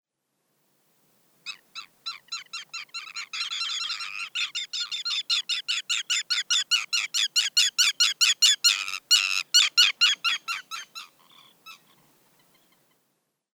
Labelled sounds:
Andean Lapwing (Vanellus resplendens)
- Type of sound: alarm call
- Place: Imbabura: Río Pantavi, Ecuador
- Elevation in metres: 3600